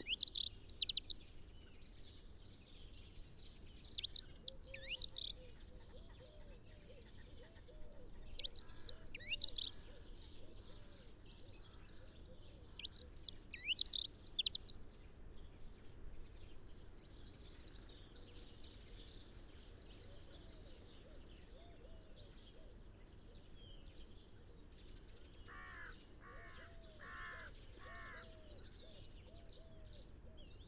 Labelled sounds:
Dunnock (Prunella modularis)
- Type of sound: song